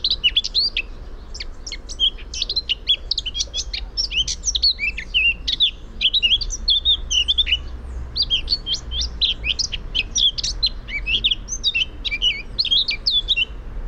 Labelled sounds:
Eurasian Blackcap (Sylvia atricapilla)
- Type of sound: song